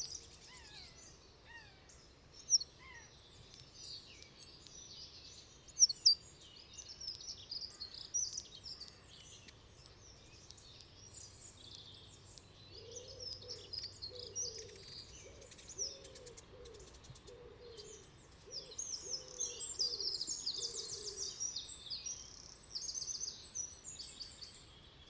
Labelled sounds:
Eurasian Wren (Troglodytes troglodytes)
- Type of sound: song